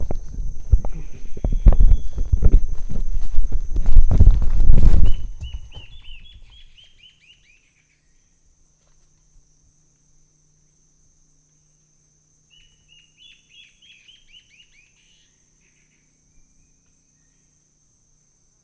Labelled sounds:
Peruvian Warbling Antbird (Hypocnemis peruviana)
- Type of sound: song
- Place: Brazil
- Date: 2009-04-13
- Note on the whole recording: track T2066